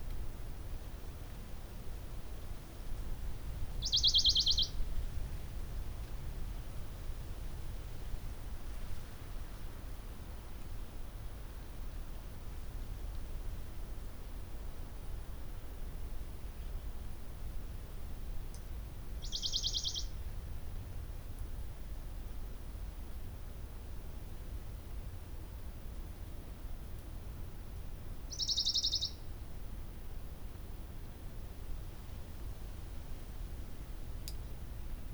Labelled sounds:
Western Bonelli's Warbler (Phylloscopus bonelli)
- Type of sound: song